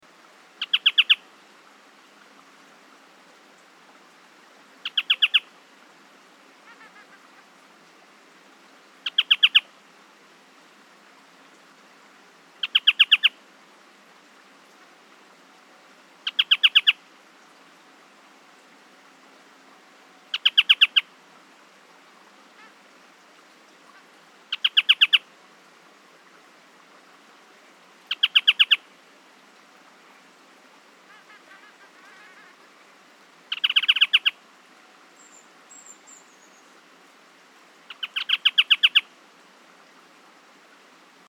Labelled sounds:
Ochre-flanked Tapaculo (Eugralla paradoxa)
- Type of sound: song
- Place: Lago Huillinco, X Region, Chile
- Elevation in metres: 40
- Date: 2010-02-07 10:00